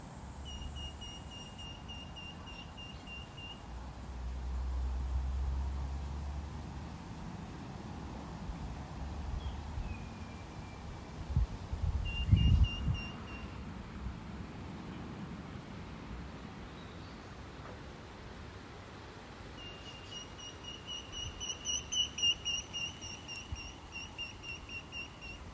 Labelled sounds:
Western Rosella (Platycercus icterotis)
- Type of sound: tradffic noise
- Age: adult
- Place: Kalgan River Caravan Park and Chalets (near Kalgan), City of Albany, Western Australia, Australia
- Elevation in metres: 10
- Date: 2024-01-25 07:15
- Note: Birds calling from trees in the caravan park